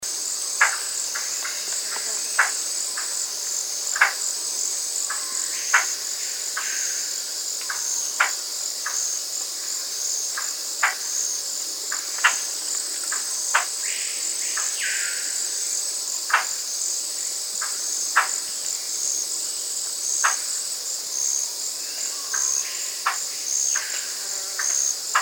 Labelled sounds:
Black-bellied Gnateater (Conopophaga melanogaster)
- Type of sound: call
- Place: TI Coatá-Laranjal, south of Borba, AM, Brazil
- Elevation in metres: 30
- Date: 2004-08-12 10:20